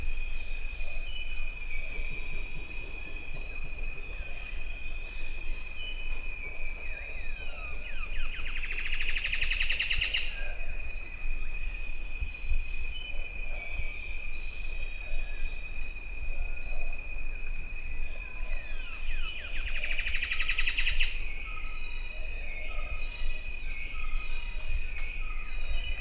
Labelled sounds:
Common Paradise Kingfisher (Tanysiptera galatea)
- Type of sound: song
- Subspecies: browningi
- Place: Foli, Halmahera, Indonesia
- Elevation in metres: 130
- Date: 2011-09-12